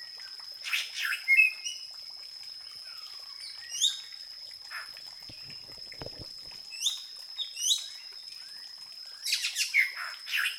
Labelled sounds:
Greater Racket-tailed Drongo (Dicrurus paradiseus)
- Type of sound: call